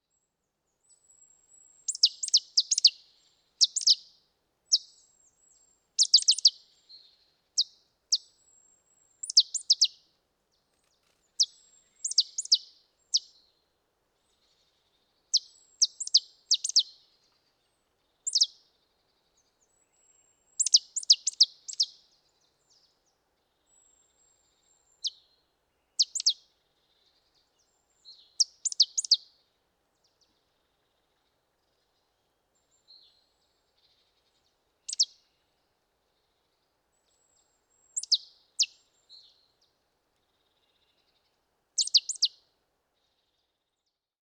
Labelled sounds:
Marsh Tit (Poecile palustris)
- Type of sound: call
- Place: Hornö, Mörkö. Södermanland, Sweden
- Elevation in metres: 20
- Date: 2022-03-05 09:48
- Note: SNR: 65 dB(ISO/ITU) Recorded: General observations: An opening in a coniferous forest, boggy with occasional deciduous trees and shrubs . A pair of Marsh tits calls from a rose bush. Clear skies. Temperature: 6°C/42.8°F. Southwesterly moderate breeze. Sound classification and rendering: Cramp, S. and Perrins, C. M. (ed.) (1993) The Birds of the Western Palearctic, Volume 7: Flycatchers to Shrikes. Oxford University Press, Oxford. Other distinguishable species: